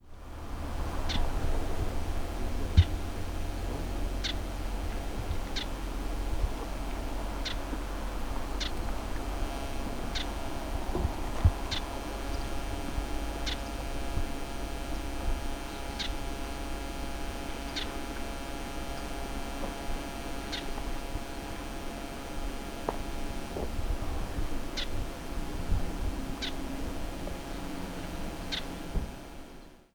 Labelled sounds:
Balearic Warbler (Curruca balearica)
- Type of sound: call
- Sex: male
- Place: Serra de Tramuntana (near Pollença), Islas Baleares, Islas Baleares, Spain
- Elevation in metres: 260
- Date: 2017-06-20 07:30